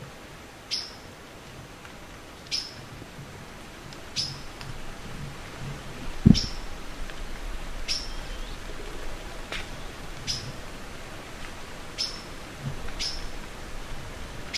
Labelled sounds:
Silver-beaked Tanager (Ramphocelus carbo)
- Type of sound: song